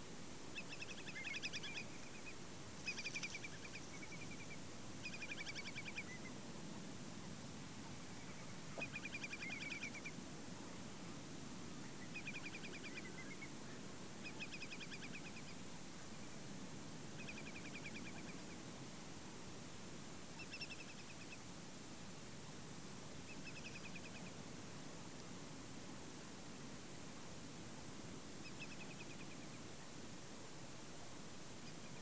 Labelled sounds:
Eurasian Whimbrel (Numenius phaeopus)
- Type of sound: nocturnal flight call